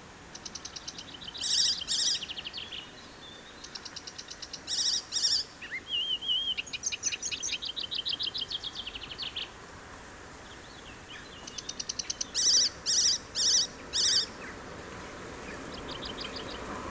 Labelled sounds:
Icterine Warbler (Hippolais icterina)
- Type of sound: song